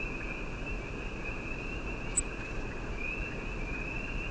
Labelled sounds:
Savannah Sparrow (Passerculus sandwichensis)
- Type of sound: nocturnal flight call
- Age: adult
- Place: Township Of Cavan Monaghan (near Millbrook), Peterborough County, Ontario, Canada
- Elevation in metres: 260
- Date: 2023-04-15 01:00